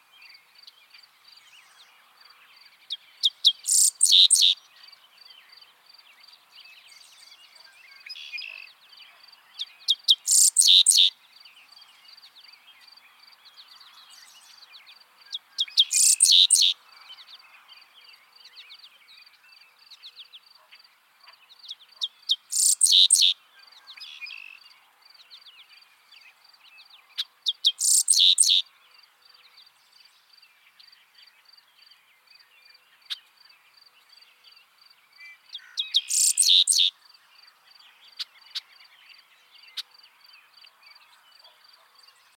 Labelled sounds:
Dickcissel (Spiza americana)
- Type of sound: song